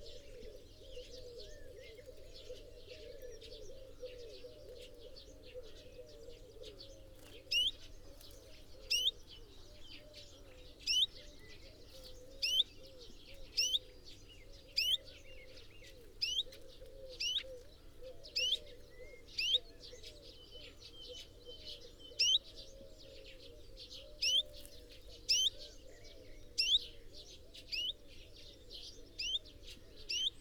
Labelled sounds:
Common Chiffchaff (Phylloscopus collybita)
- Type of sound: call